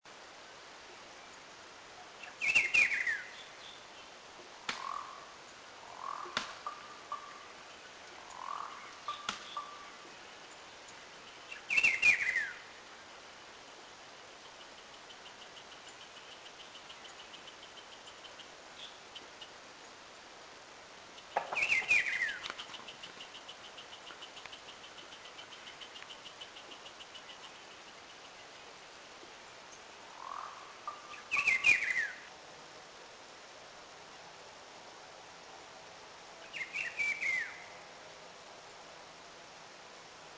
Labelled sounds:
Rufous-browed Peppershrike (Cyclarhis gujanensis)
- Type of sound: song
- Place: Bosque Berlín, Bagua Grande, Utcubamba, Amazonas Region, Peru
- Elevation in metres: 2200
- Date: 2008-05-07 07:30
- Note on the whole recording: el ave se encontraba en lo alto de un arbol en un claro de bosque humedo